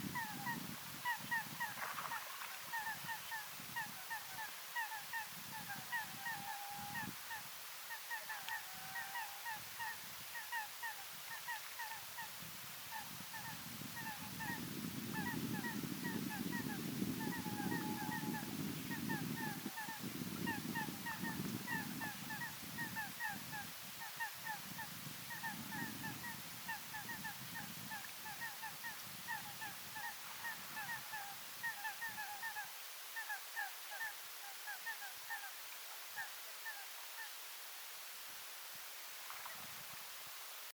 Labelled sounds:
Great Grebe (Podiceps major)
- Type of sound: call